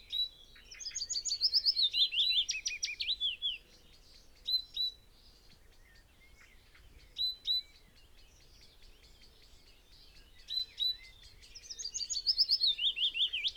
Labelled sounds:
Willow Warbler (Phylloscopus trochilus)
- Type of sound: song